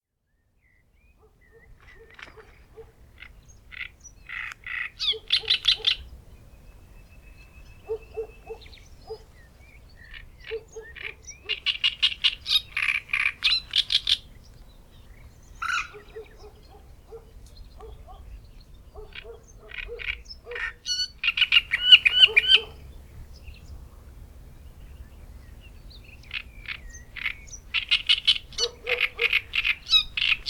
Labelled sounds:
Great Reed Warbler (Acrocephalus arundinaceus)
- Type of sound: song
- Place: El Segrià (near Torres de Segre), Lleida, Catalonia, Spain
- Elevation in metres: 150
- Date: 2013-04-30 19:00